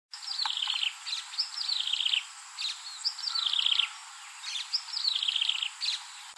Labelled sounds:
Yellow-bellied Prinia (Prinia flaviventris)
- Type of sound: song
- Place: Tambon Pa Tan, Amphoe Mae Tha, Chang Wat Lampang, Thailand
- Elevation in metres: 240
- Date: 2017-08-12 10:30